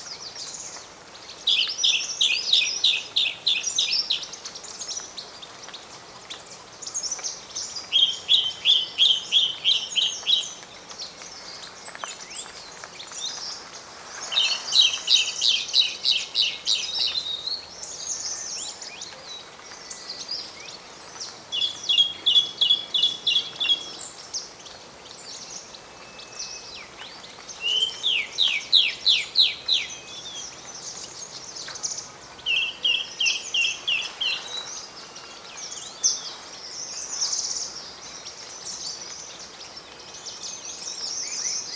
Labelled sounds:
Zappey's Flycatcher (Cyanoptila cumatilis)
- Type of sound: song